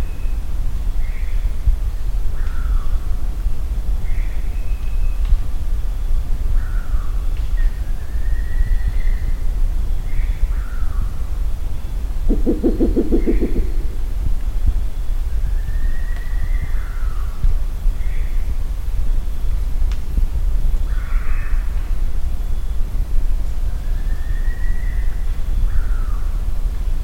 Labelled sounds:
Spectacled Owl (Pulsatrix perspicillata)
- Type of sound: song